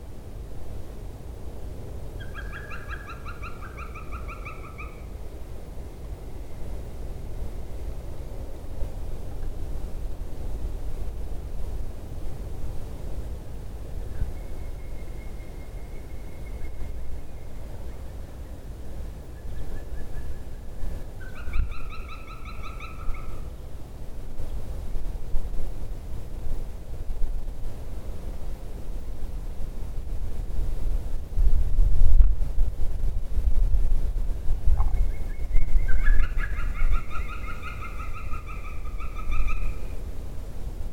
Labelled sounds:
European Green Woodpecker (Picus viridis)
- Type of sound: call
- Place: Gmina Leoncin (near Górki), nowodworski, mazowieckie, Poland
- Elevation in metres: 80
- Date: 2019-03-07 08:00
- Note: contact with another individual